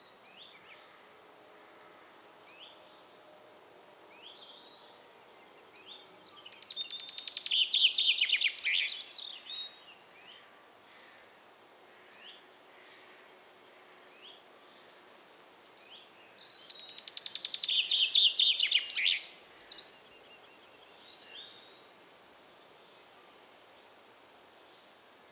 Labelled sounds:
Common Chaffinch (Fringilla coelebs)
- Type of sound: song